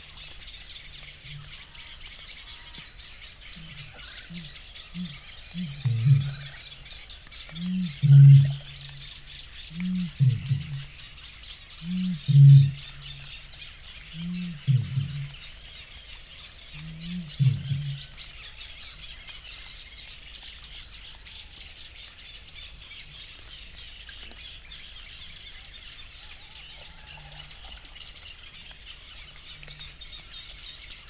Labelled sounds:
Eurasian Bittern (Botaurus stellaris)
- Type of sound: song